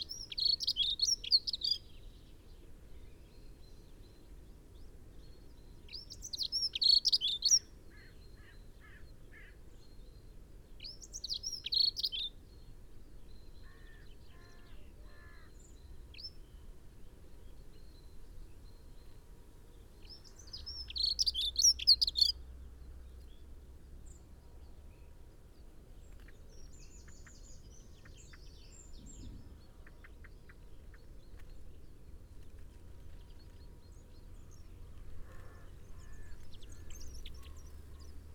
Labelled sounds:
Dunnock (Prunella modularis)
- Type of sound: song